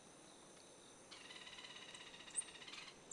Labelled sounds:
Hoffmann's Woodpecker (Melanerpes hoffmannii)
- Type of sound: call
- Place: Provincia de Puntarenas, Costa Rica
- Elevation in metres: 60
- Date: 2018-12-02 07:00
- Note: Unedited recording. ME66+H5N